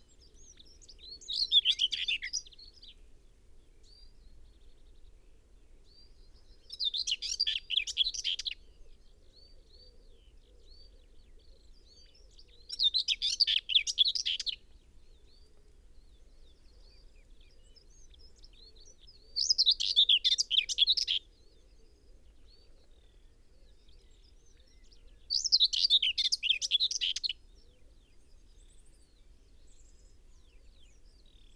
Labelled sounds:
Common Whitethroat (Curruca communis)
- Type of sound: song